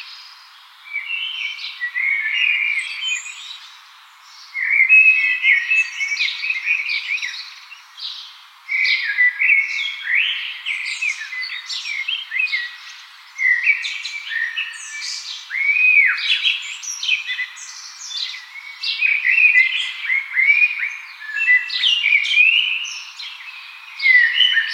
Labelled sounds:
Common Blackbird (Turdus merula)
- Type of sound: song